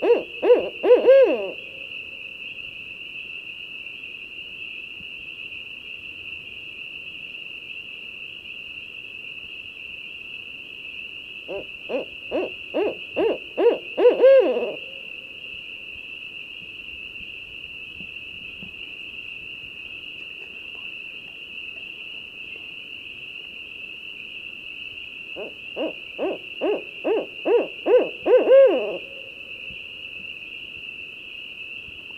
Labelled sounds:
Barred Owl (Strix varia)
- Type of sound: call